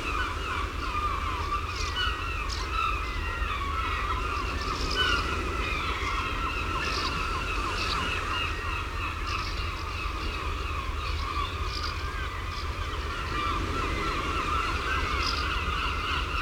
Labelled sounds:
Common House Martin (Delichon urbicum)